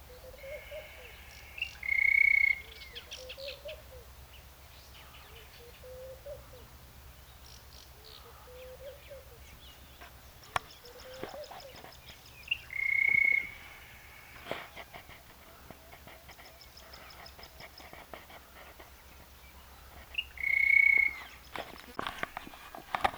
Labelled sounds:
Brubru (Nilaus afer)
- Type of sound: call